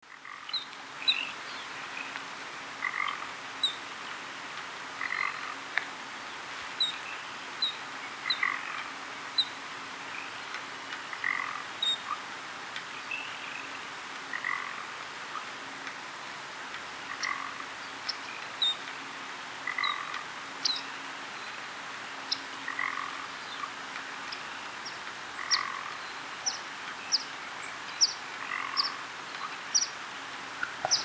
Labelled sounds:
Black Phoebe (Sayornis nigricans)
- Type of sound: call
- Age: adult
- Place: William Finley NWR Headquarters, Benton County, Oregon, United States
- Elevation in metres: 100
- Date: 2019-02-24 15:28